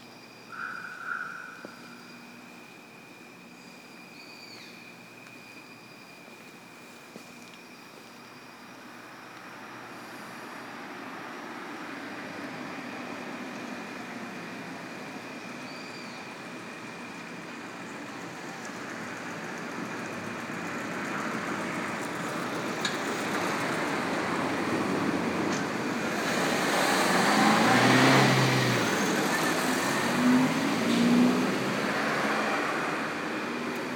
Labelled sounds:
Striped Owl (Asio clamator)
- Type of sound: call